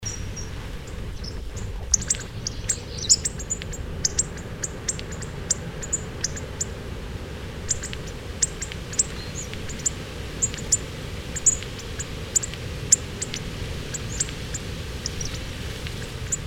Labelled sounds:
Hawfinch (Coccothraustes coccothraustes)
- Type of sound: call
- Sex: female, male
- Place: Jabłonna (near Gmina Jabłonna), Legionowo County, Masovian Voivodeship, Poland
- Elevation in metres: 80
- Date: 2013-04-13 14:00
- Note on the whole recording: Fighting 2 pairs and one bird